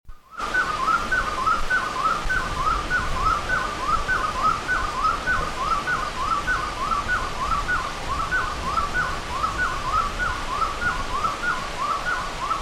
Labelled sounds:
Gorgeted Wood Quail (Odontophorus strophium)
- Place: PNN Alto Guanentá, Reserva Cachalú, Colombia
- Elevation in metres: 1980
- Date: 2001-06-22